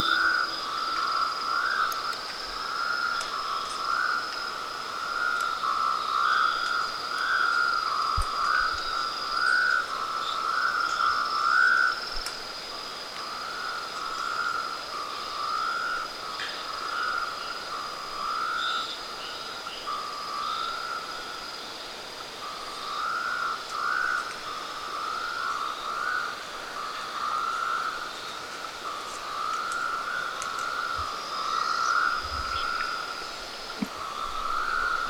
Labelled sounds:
Hispaniolan Nightjar (Antrostomus ekmani)
- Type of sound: song
- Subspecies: ekmani
- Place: La Placa, Independencia, Dominican Republic
- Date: 2012-03-18
- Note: Some of the at least 14 individuals present at this spot predawn